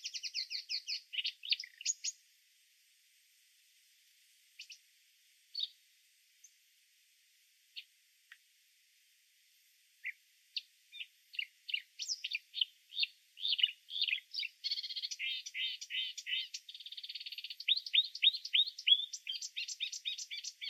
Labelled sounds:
Marsh Warbler (Acrocephalus palustris)
- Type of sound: song